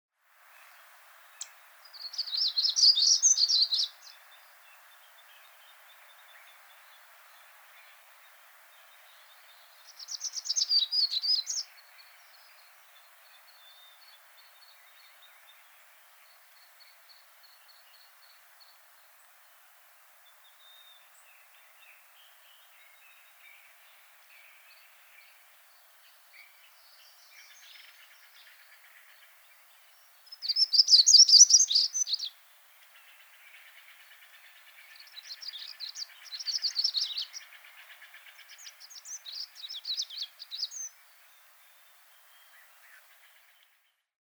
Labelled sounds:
Hermit Warbler (Setophaga occidentalis)
- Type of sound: call, song
- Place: Kitchen Creek Rd (north section) Cleveland National Forest, San Diego Co, California, United States
- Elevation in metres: 1600
- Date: 2013-05-09 10:12
- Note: called once at the beginning, disorganized song in migration